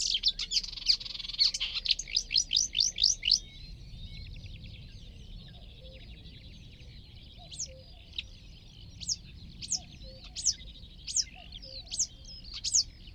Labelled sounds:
Marsh Warbler (Acrocephalus palustris)
- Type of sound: song